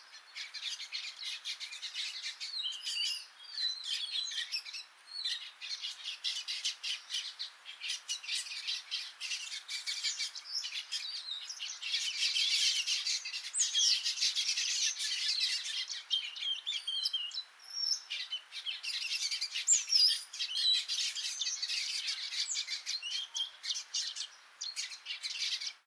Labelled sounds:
Red-billed Quelea (Quelea quelea)